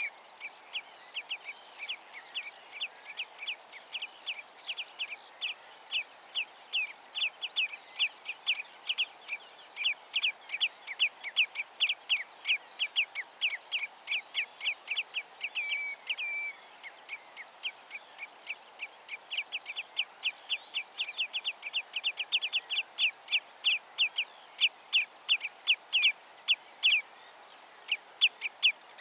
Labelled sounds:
Common Redshank (Tringa totanus)
- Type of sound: alarm call